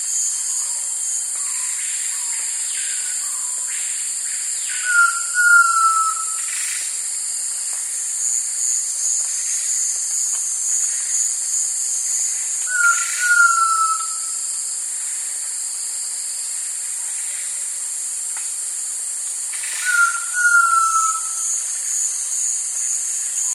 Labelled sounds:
Ochre-striped Antpitta (Grallaria dignissima)
- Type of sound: song